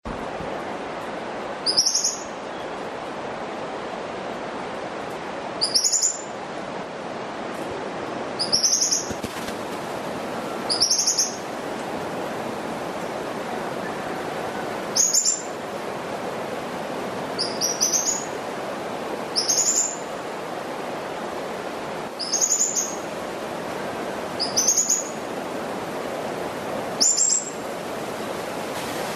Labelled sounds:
Tropical Kingbird (Tyrannus melancholicus)
- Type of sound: song
- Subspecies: melancholicus
- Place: Parque Nacional Machalilla, Manabí, Ecuador
- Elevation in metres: 70
- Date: 2013-07-12 06:00
- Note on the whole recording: In background, it is possible to hear the sound of the waves crashing on the beach